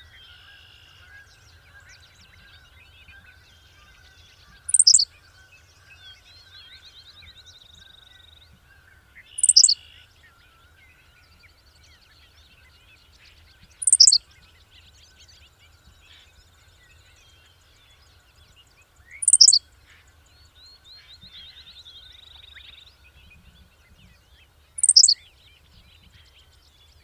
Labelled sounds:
Henslow's Sparrow (Centronyx henslowii)
- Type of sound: song